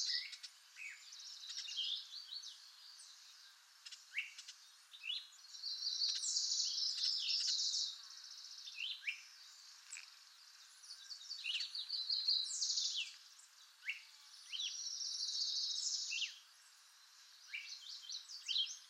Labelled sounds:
Plumbeous Vireo (Vireo plumbeus)
- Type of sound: song